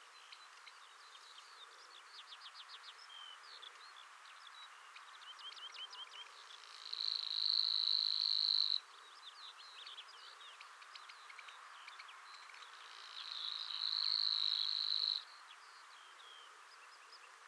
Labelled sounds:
Savi's Warbler (Locustella luscinioides)
- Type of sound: song